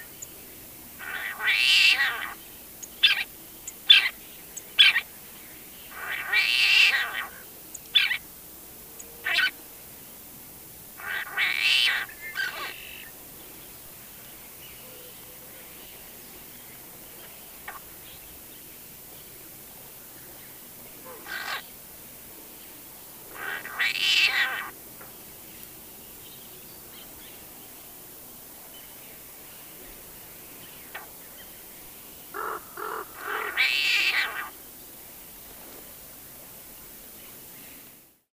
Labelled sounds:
Tricolored Blackbird (Agelaius tricolor)
- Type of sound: song